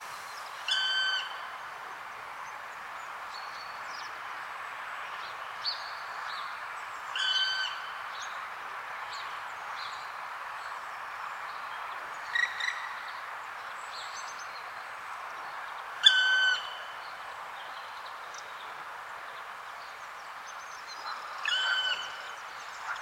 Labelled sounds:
Black Woodpecker (Dryocopus martius)
- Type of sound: call
- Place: Lausanne, Lausanne, Vaud, Switzerland
- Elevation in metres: 380
- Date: 2015-12-25 11:00